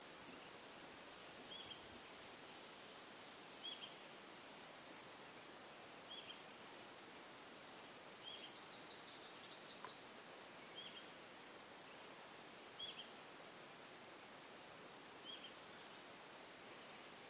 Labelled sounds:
Purple Finch (Haemorhous purpureus)
- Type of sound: song
- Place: Algonquin Highlands, Haliburton County, Ontario, Canada
- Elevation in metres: 380
- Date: 2015-07-05 08:30
- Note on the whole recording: Seeking confirmation that this repeated vireo like phrase is Purple Finch. There are many around this area. This one, maybe two are singing from across a small bay lakeside. Singing from mixed forest with Maple, WhitePine, Hemlock